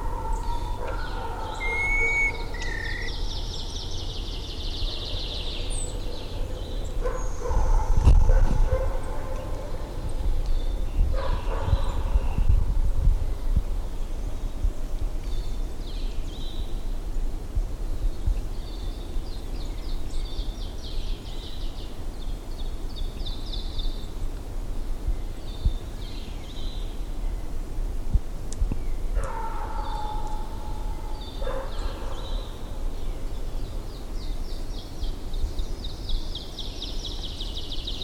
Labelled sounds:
Muisca Antpitta (Grallaria rufula)